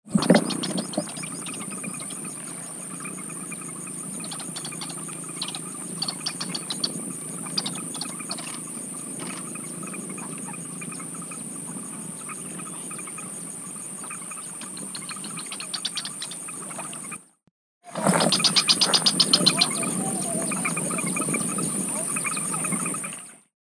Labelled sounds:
Northern Jacana (Jacana spinosa)
- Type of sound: call
- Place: Cosamaloapan de Carpio, Veracruz, Mexico
- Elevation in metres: 10
- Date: 2017-12-21 16:00